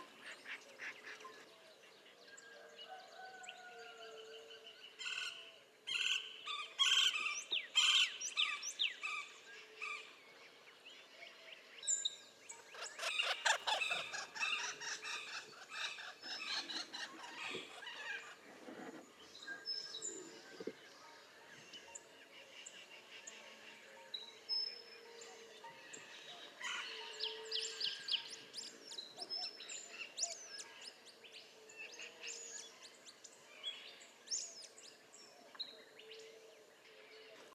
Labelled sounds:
Gila Woodpecker (Melanerpes uropygialis)
- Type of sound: call